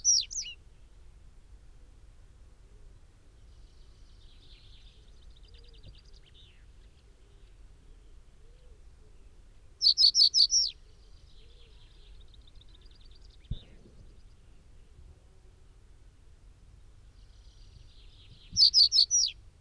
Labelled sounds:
Common Reed Bunting (Emberiza schoeniclus)
- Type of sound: song